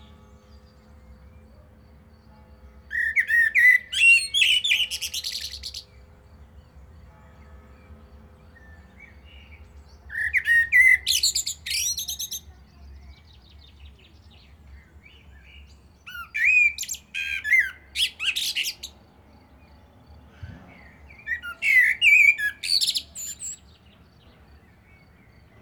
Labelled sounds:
Common Blackbird (Turdus merula)
- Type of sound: song